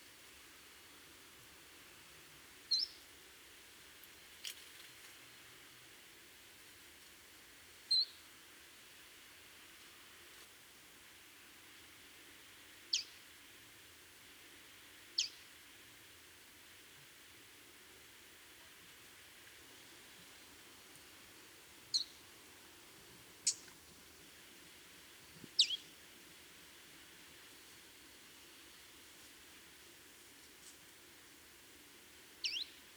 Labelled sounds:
Pallas's Leaf Warbler (Phylloscopus proregulus)
- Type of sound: call